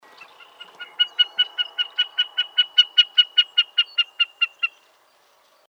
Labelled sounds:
Wilson's Snipe (Gallinago delicata)
- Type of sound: song
- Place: Rocky View County, Division No. 6, Alberta, Canada
- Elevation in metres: 1300
- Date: 2014-06-08 21:28
- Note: Horse Creek marshes; a series of notes, I have used "song" based on my perception of its function, but it sounds like a series of call notes given in flight for snipe recordings from this location, there may have been a dozen pairs there, and I have no idea whether I was recording the same or different individuals